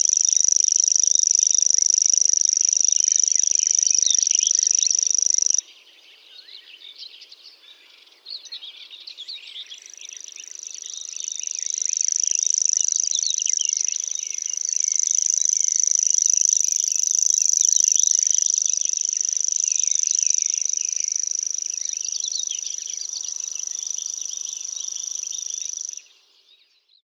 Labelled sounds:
Common Grasshopper Warbler (Locustella naevia)
- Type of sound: song